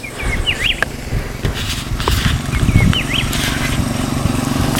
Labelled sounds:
Sooty-headed Wren (Pheugopedius spadix)
- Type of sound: song
- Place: Girón, Santander, Colombia
- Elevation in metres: 1000
- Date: 2017-02-25 07:00
- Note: Labelled as P. rutilus but probably spadix ( I hear comments for example P. mystacalis but notes in one way differently delivered and built. Other cut of the same individual as XC384315. Recording distance was 10 meters